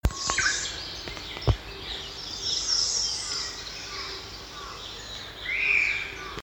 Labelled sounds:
Japanese Bush Warbler (Horornis diphone)
- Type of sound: call, song
- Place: Tairoji Ike, Miyakejima, Tokyo, Japan
- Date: 2017-05-29 09:10